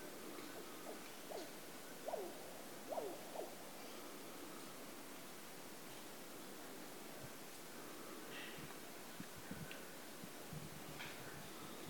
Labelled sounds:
Mottled Owl (Strix virgata)
- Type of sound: song